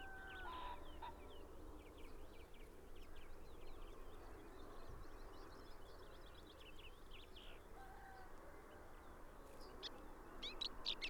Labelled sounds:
Lesser Whitethroat (Curruca curruca)
- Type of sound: song